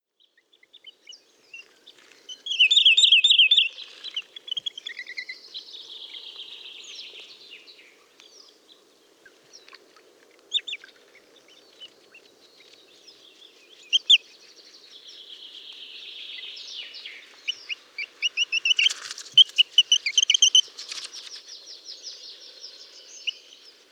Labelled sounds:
Wood Sandpiper (Tringa glareola)
- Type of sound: call, song
- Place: Stensjön, Bjuråker, Hälsingland, Sweden
- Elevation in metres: 340
- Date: 2020-05-22 06:24
- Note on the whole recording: Recorded: General observations: Small lake surrounded by mire and old-growth northern coniferous forest/taiga (Stensjöns Nature Reserve). Two birds fly criss-cross across where the lake has one of its outlets. Other distinguishable species: Recording equipment: Dodotronic Hi-sound Stereo AOL Parabolic Microphone, Olympus LS-P4 Recorder